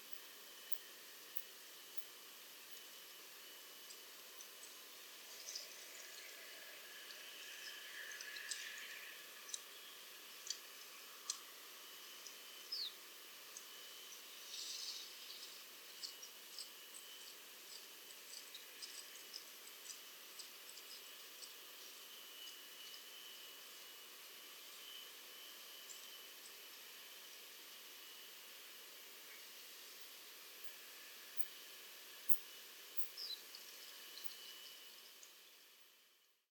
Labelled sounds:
Ortolan Bunting (Emberiza hortulana)